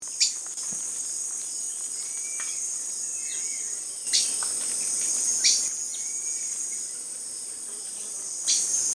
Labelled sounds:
Rufous-rumped Foliage-gleaner (Philydor erythrocercum)
- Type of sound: call
- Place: Cristalino Jungle Lodge, MT, Brazil
- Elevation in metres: 260
- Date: 2018-08-08 16:30
- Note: Taboca trail